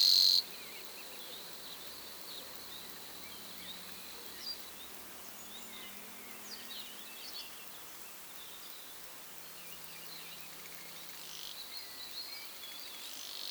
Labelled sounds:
Savi's Warbler (Locustella luscinioides)